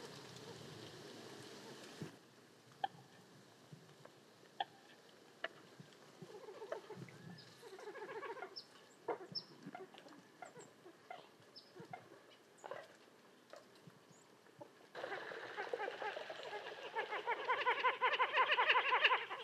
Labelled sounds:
Pied-billed Grebe (Podilymbus podiceps)